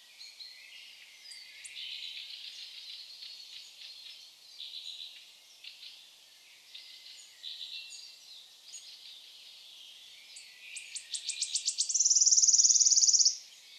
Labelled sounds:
Wood Warbler (Phylloscopus sibilatrix)
- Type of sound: song